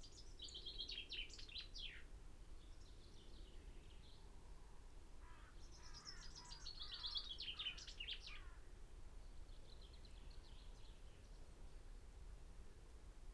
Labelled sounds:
Common Chaffinch (Fringilla coelebs)